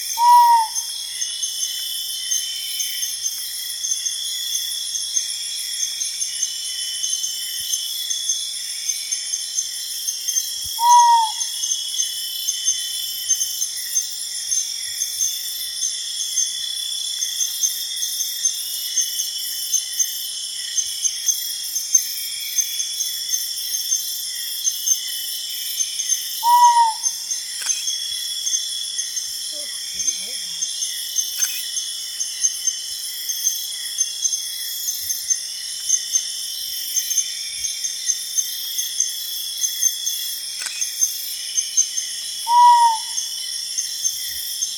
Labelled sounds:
Reddish Scops Owl (Otus rufescens)
- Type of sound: song